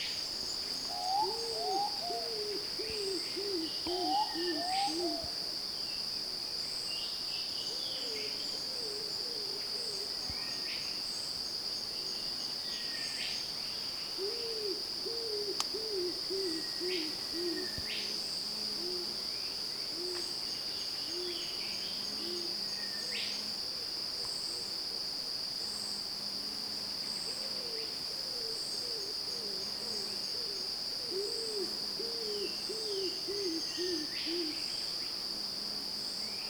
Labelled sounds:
Pink-headed Imperial Pigeon (Ducula rosacea)
- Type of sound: song
- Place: Mt Taur, ROmang Island, Maluku Barat Daya, Maluku, Indonesia
- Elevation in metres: 550
- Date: 2010-10-15 12:00